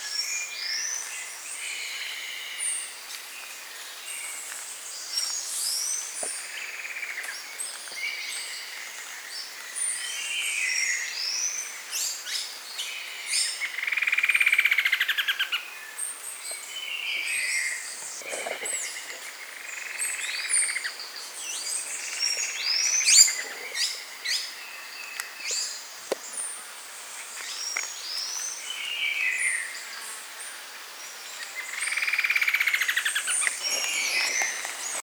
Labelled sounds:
Black-capped Antwren (Herpsilochmus atricapillus)